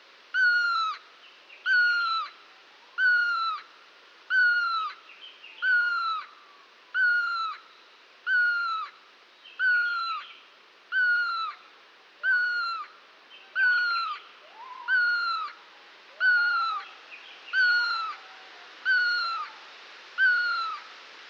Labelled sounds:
Great Barbet (Psilopogon virens)
- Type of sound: song
- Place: Kaeng Krachan National Park, Panoenthung Campsite, Km 30-32, Phetchaburi, Thailand
- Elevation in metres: 950
- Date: 2015-02-02 10:30